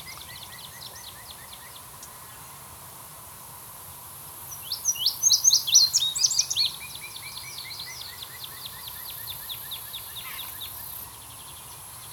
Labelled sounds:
Indigo Bunting (Passerina cyanea)
- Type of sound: song